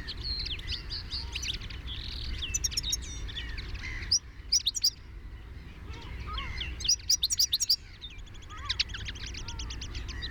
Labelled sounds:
Common Linnet (Linaria cannabina)